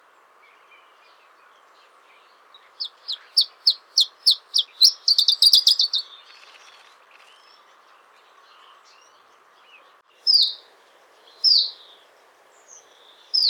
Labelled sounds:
Iberian Chiffchaff (Phylloscopus ibericus)
- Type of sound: call, song
- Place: Kilnsea, East Riding of Yorkshire, England, United Kingdom
- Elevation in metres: 0
- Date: 2017-04-09 08:00
- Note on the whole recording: Vagrant singing male, mashup of several differnt song phrases and calls, along with Firecrest calls towards the end